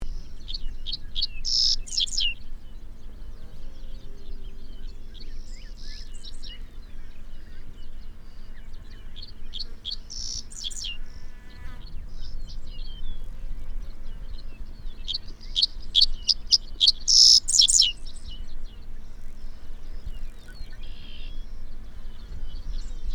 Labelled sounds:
Dickcissel (Spiza americana)
- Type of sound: song
- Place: Box (near El Dorado Springs), Cedar County, Missouri, United States
- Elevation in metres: 280
- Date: 2014-05-06 13:30
- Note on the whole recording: Bird countersinging with others nearby